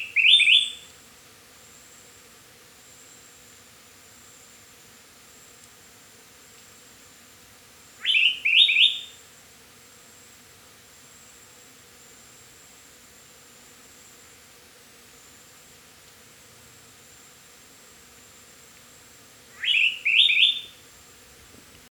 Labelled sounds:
Helmeted Manakin (Antilophia galeata)
- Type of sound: song